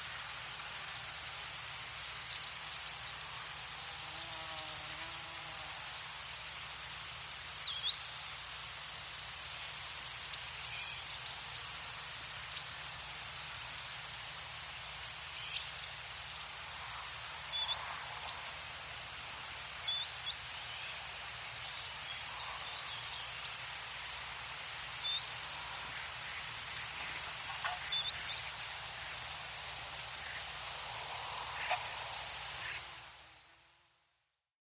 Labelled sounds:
Green Sandpiper (Tringa ochropus)